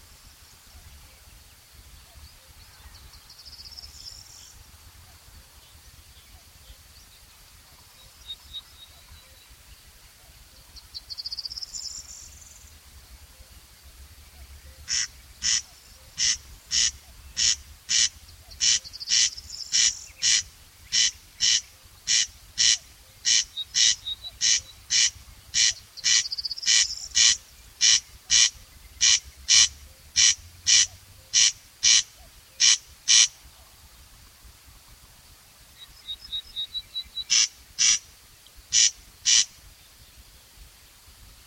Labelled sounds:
Corn Crake (Crex crex)
- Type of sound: song